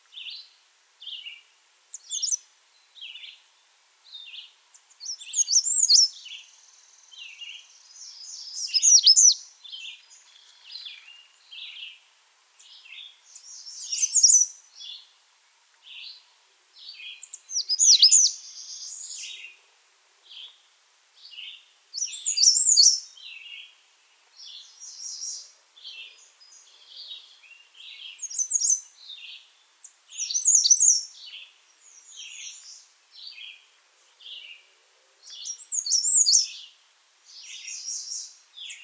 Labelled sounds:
American Redstart (Setophaga ruticilla)
- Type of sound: song